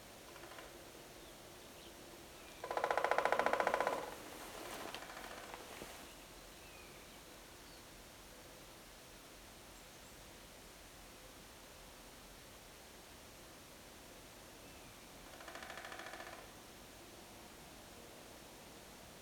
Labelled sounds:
Eurasian Three-toed Woodpecker (Picoides tridactylus)
- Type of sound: drumming